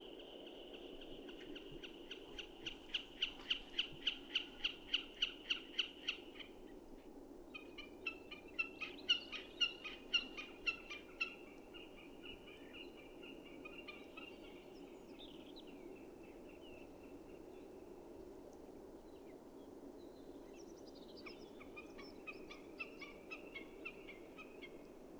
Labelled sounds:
Common Snipe (Gallinago gallinago)
- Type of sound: flight call, song
- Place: Hössjö, Umeå, Västerbottens län, Sweden
- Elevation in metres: 80
- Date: 2018-04-26 22:00